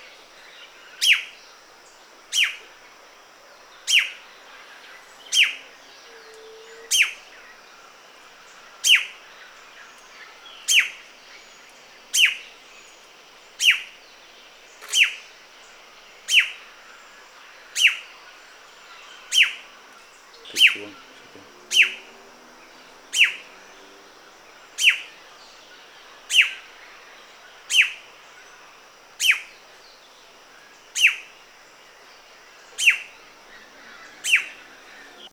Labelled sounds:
Sumichrast's Wren (Hylorchilus sumichrasti)
- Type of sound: call